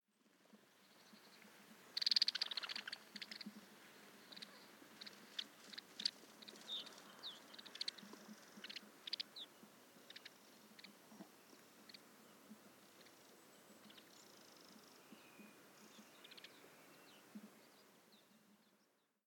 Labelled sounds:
Lapland Longspur (Calcarius lapponicus)
- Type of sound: flight call
- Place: Greifswalder Oie, Germany
- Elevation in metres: 10
- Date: 2019-10-23 10:40